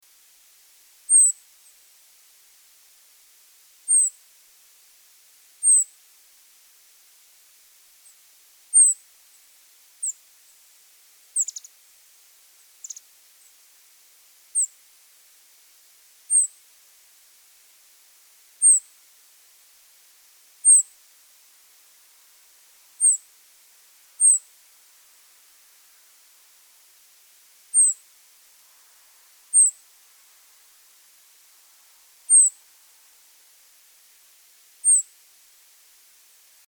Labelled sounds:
Rock Bunting (Emberiza cia)
- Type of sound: call
- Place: Ristolas, Queyras, Hautes-Alpes, Provence-Alpes-Côte d'Azur, France
- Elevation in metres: 2100
- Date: 2016-07-30